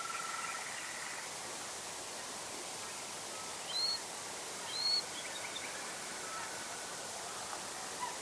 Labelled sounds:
Little Grebe (Tachybaptus ruficollis)
- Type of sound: alarm call
- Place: Borgo, Haute-Corse, Corse, France
- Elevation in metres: 0
- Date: 2019-04-28 23:30
- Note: Hello, recorded at night on a nature reserve in Corsica. This cry is unknown to me and I would need your help to identify it. We are on a coastal wetland